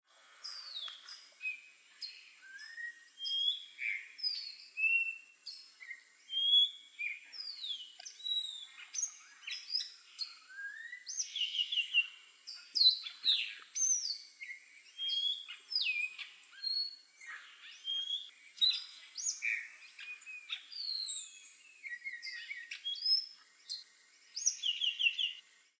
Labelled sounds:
Epaulet Oriole (Icterus cayanensis)
- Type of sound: song
- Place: ARCC, Madre de Dios, Peru
- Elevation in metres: 240
- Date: 2013-03-03 15:07